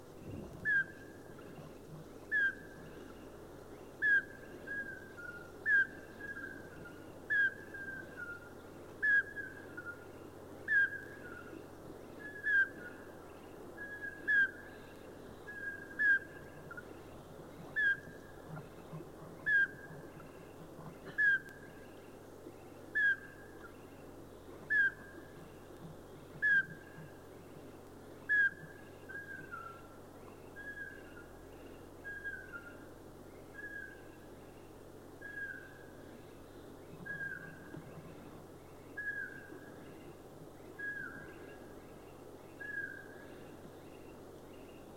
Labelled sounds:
Eurasian Pygmy Owl (Glaucidium passerinum)
- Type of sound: song
- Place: Båtfors, Uppland, Sweden
- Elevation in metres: 40
- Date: 1997-03-23 08:30